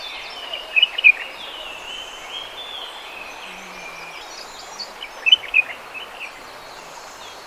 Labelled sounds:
Brown-breasted Bulbul (Pycnonotus xanthorrhous)
- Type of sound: song
- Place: Foping Nature Reserve, Qinling Mountains, Shaanxi, China
- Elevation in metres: 1600
- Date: 2015-05-27 10:30